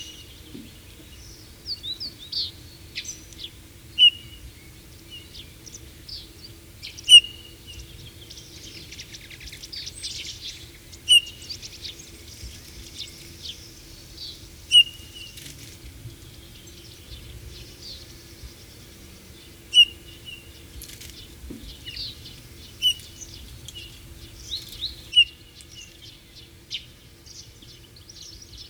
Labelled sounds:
Eurasian Bullfinch (Pyrrhula pyrrhula)
- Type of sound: call